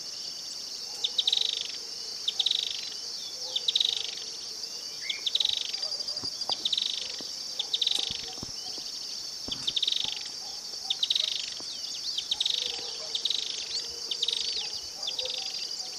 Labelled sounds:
Firewood-gatherer (Anumbius annumbi)
- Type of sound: song
- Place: Juiz de Fora, Minas Gerais, Brazil
- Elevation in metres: 700
- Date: 2013-12-22 08:30